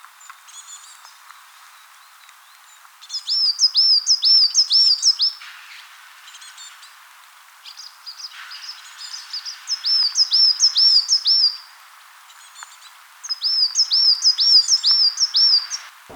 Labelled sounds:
Coal Tit (Periparus ater)
- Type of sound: song
- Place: Rechka Mishiha village at Baikal Ringing Station, Tankhoy, Irkutsk, Russian Federation
- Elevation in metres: 461
- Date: 2018-05-26 17:02